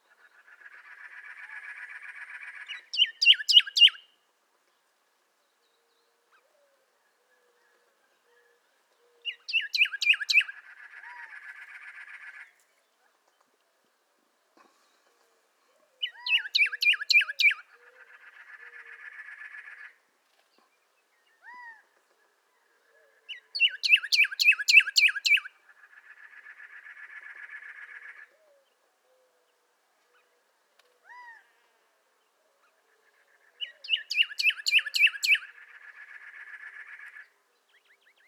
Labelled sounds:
Pyrrhuloxia (Cardinalis sinuatus)
- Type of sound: song